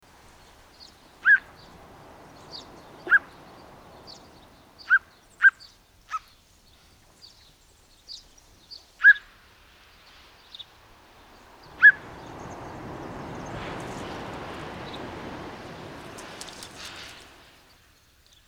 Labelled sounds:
Hooded Dotterel (Thinornis cucullatus)
- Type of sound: call
- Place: Adventure Bay, Tasmania, Australia
- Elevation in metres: 10
- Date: 2016-01-22 08:50
- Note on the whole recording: natural vocalization; calls from an adult bird on an open, sandy beach